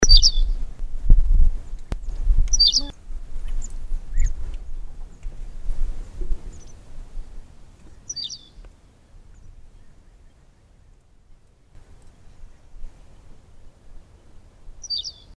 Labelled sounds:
Tawny Pipit (Anthus campestris)
- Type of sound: song
- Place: Salin de Reprise, Gruissan, France
- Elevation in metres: 0
- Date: 2011-05-13